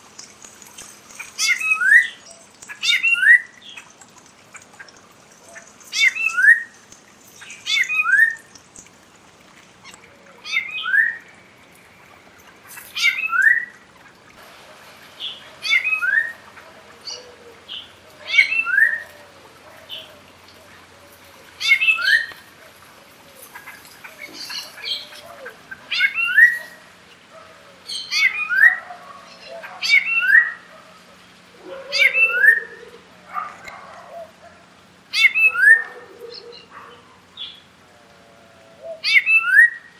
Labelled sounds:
Rufous-bellied Thrush (Turdus rufiventris)
- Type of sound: call